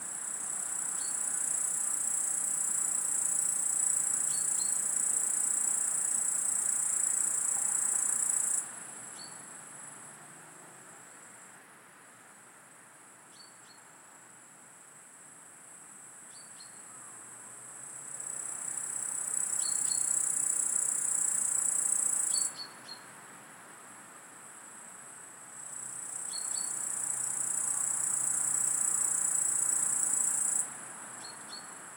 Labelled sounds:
Common Chaffinch (Fringilla coelebs)
- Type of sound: call, flight call
- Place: Bobingen / Schwettinger -in Bayern, Germany
- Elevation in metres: 516
- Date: 2019-09-29